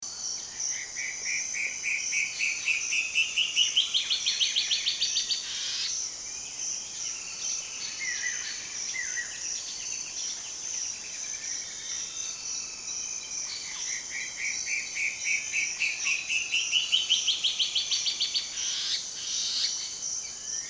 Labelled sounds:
Saturnine Antshrike (Thamnomanes saturninus)
- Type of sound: song
- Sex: male
- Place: Carauari, State of Amazonas, Brazil
- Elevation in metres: 90
- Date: 2015-08-04 07:00